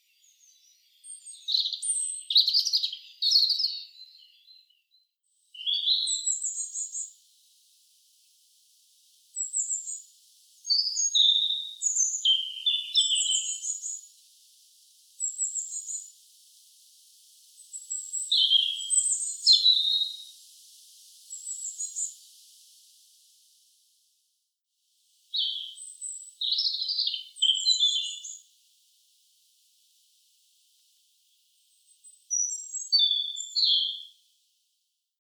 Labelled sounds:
European Robin (Erithacus rubecula)
- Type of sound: song